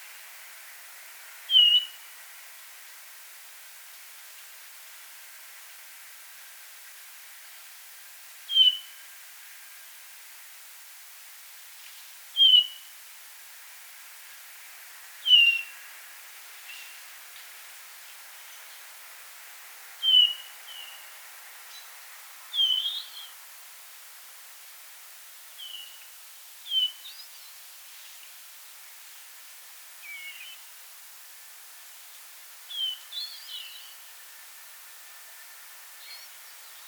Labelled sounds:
Hermit Thrush (Catharus guttatus)